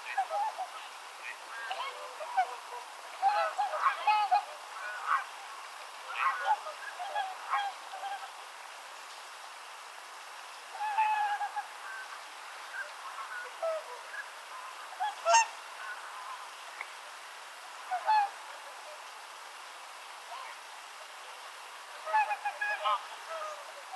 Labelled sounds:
Whooper Swan (Cygnus cygnus)